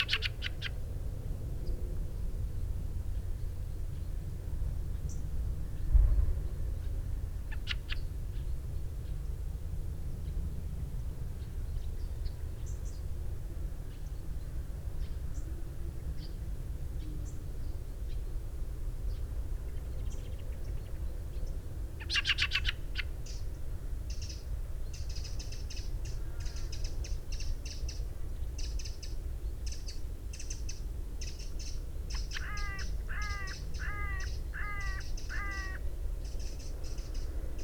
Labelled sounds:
Fieldfare (Turdus pilaris)
- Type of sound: call
- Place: Ryedale District (near Helperthorpe), North Yorkshire, England, United Kingdom
- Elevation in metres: 90
- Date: 2017-11-03 07:24